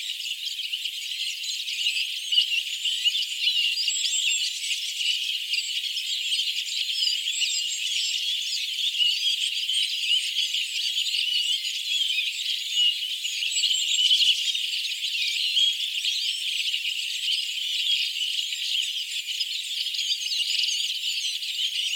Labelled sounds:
Redwing (Turdus iliacus)